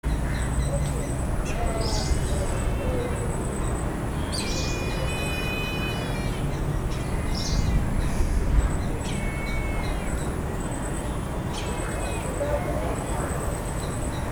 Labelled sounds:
Brahminy Kite (Haliastur indus)
- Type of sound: call
- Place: Bardez (near Calangute), North Goa, Goa, India
- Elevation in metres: 10
- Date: 2014-11-10 16:30